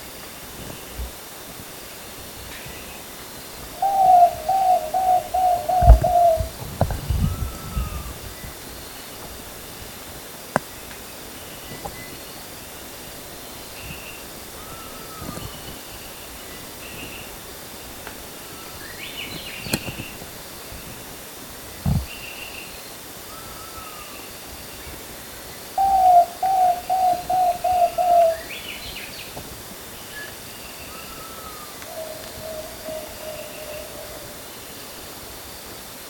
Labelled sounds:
Whiskered Pitta (Erythropitta kochi)